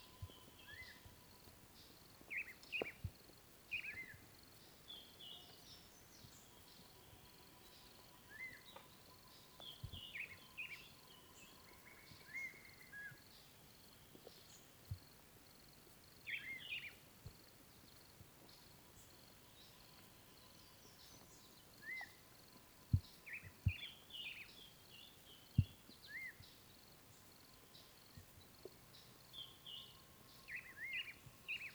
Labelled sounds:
Large-headed Flatbill (Ramphotrigon megacephalum)
- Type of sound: song
- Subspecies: megacephalum
- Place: Corupá, Santa Catarina, Brazil
- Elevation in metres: 480
- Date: 2018-10-06 08:30